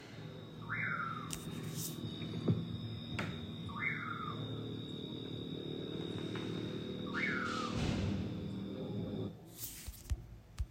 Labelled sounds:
Pauraque (Nyctidromus albicollis)
- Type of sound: call
- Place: Camino al Parque la Estanzuela, Mexico
- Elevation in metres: 650
- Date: 2020-04-17 21:00
- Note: Have not seen the bird but I need to identify the sound, please. Thanks